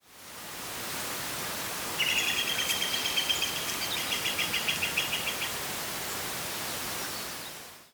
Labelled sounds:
Iberian Green Woodpecker (Picus sharpei)
- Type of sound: call
- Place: Tanoeiro, Castro Marim, Faro, Portugal
- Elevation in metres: 80
- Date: 2020-02-17 17:45
- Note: Recorder left to record in the garden. Recorder: Zoom H1n. Windscreen: Zoom WSU-1 Editing: Audacity (High-pass filter 1500Hz/6dB, sound normalized to -3dB)